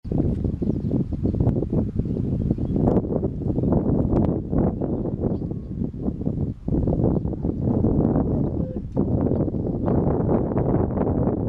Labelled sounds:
Common Cuckoo (Cuculus canorus)
- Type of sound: song
- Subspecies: canorus
- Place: Toky, Pidvolochys'kyi district, Ternopil's'ka oblast, Ukraine
- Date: 2014-05-26
- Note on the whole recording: bird hidden behind the branches of a tree, singing in windy weather